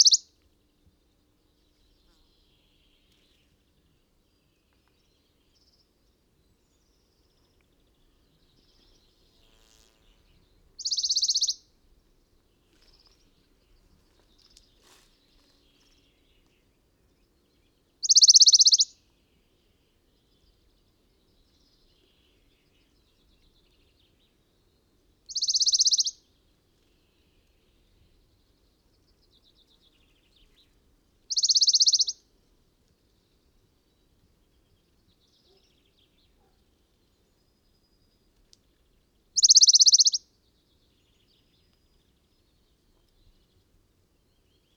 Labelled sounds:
Western Bonelli's Warbler (Phylloscopus bonelli)
- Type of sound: song